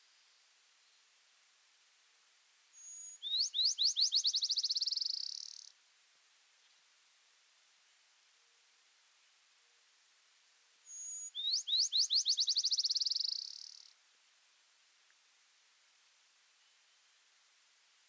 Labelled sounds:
Black-chinned Sparrow (Spizella atrogularis)
- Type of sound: song